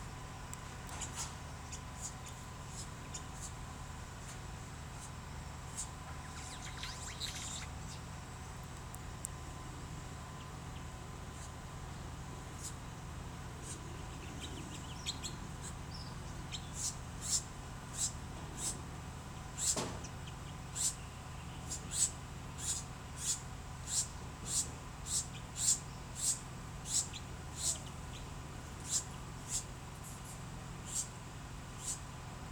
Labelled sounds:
Compact Weaver (Ploceus superciliosus)